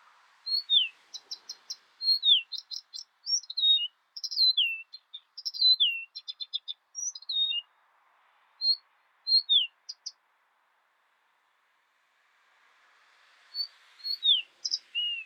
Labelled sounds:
Blyth's Reed Warbler (Acrocephalus dumetorum)
- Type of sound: song